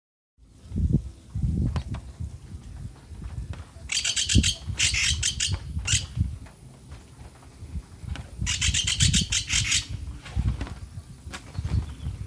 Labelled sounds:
Short-tailed Parrot (Graydidascalus brachyurus)
- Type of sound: alarm call
- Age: adult
- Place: Santarém, State of Pará, Brazil
- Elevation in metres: 10
- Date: 2020-04-26 10:13